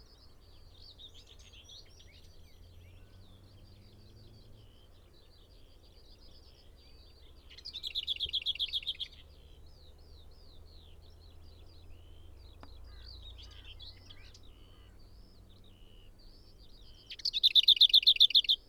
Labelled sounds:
Lesser Whitethroat (Curruca curruca)